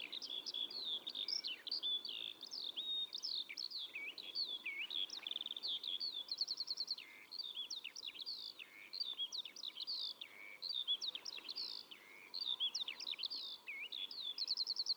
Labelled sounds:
Eurasian Skylark (Alauda arvensis)
- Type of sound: song